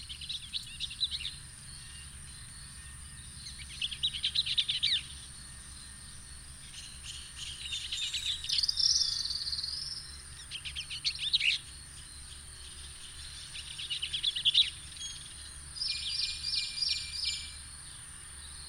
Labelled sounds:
Bell's Vireo (Vireo bellii)
- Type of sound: song